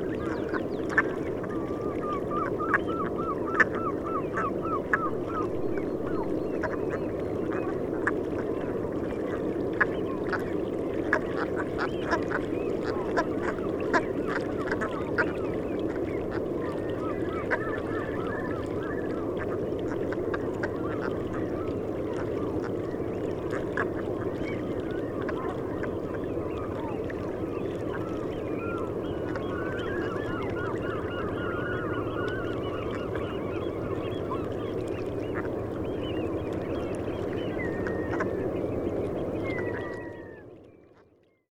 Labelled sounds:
Brant Goose (Branta bernicla)
- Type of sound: call